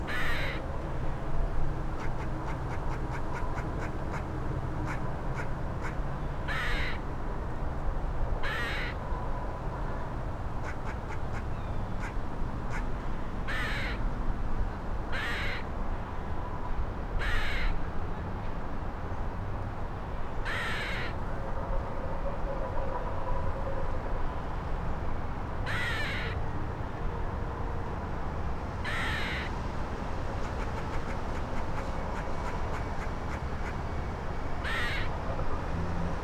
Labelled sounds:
Mallard (Anas platyrhynchos)
- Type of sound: begging call, call
- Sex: male
- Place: High Park, Toronto, Toronto Division, Ontario, Canada
- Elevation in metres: 110
- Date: 2018-10-01 10:30